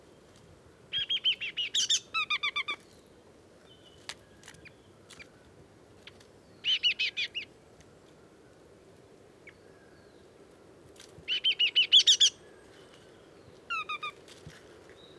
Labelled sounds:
Black-bellied Antwren (Formicivora melanogaster)
- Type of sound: song
- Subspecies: bahiae
- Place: Damião, Paraíba, Brazil
- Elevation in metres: 600
- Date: 2022-11-01 08:30